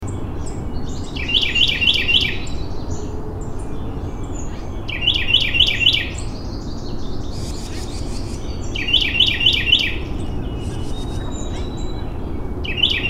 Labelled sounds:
Carolina Wren (Thryothorus ludovicianus)
- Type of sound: song
- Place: Prairie Center (near Olathe), Johnson County, Kansas, United States
- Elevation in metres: 300
- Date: 2017-05-15 07:47